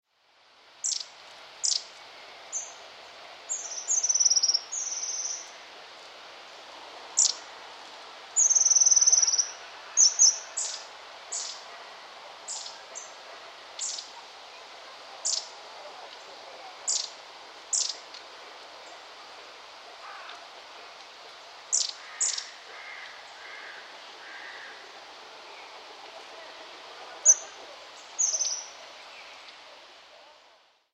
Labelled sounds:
Long-tailed Tit (Aegithalos caudatus)
- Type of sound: alarm call, call
- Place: Beira do Umia, Pontearnelas, Galicia, Spain
- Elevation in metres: 10
- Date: 2022-09-02 19:00